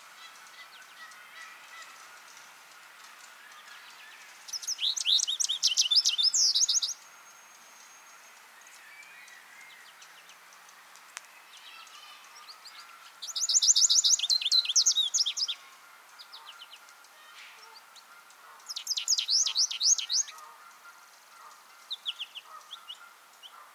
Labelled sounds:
American Goldfinch (Spinus tristis)
- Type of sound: song